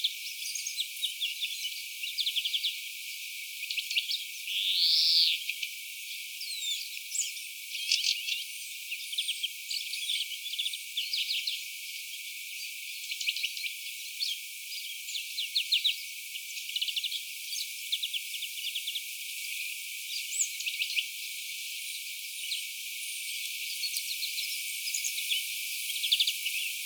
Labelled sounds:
European Greenfinch (Chloris chloris)
- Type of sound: song